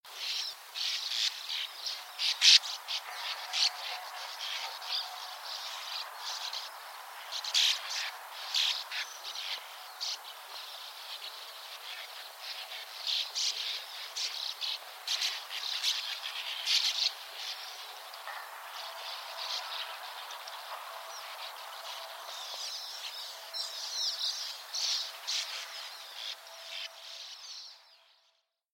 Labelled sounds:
Sand Martin (Riparia riparia)
- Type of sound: flight call
- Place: Müntschemier, Erlach, Bern, Switzerland
- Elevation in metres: 460
- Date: 2017-07-08 07:30